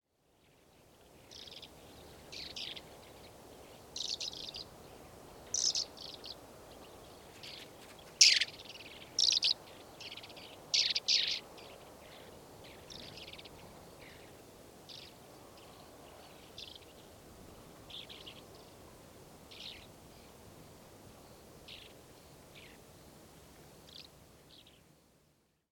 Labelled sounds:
Mediterranean Short-toed Lark (Alaudala rufescens)
- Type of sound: flight call, wing beats
- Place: Campo de Belchite (near Codo), Zaragoza, Aragon, Spain
- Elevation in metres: 260
- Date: 2022-07-20 07:00